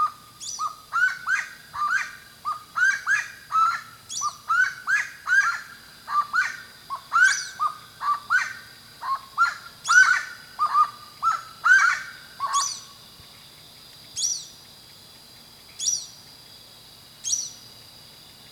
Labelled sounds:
Slaty-breasted Wood Rail (Aramides saracura)
- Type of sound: ID certainty 100%. (Archiv. tape 323 side B track 27 seq. A)